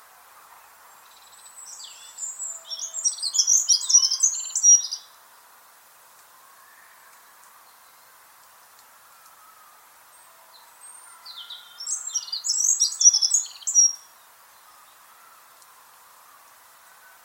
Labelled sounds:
Dunnock (Prunella modularis)
- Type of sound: song
- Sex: male
- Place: Sete Fontes, São Victor (near Braga) Braga, Portugal
- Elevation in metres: 220
- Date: 2022-05-31 09:33